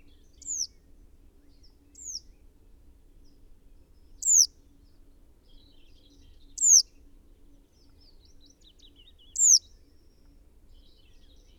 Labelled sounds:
Western Yellow Wagtail (Motacilla flava)